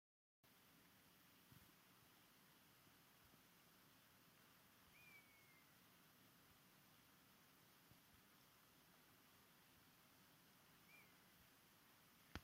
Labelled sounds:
Common Buzzard (Buteo buteo)
- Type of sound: call
- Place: Capolona (near Montanina), Provincia di Arezzo, Toscana, Italy
- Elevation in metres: 300
- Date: 2020-12-08